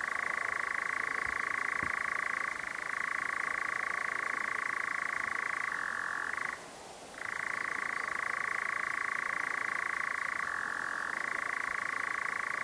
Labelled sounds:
European Nightjar (Caprimulgus europaeus)
- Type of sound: song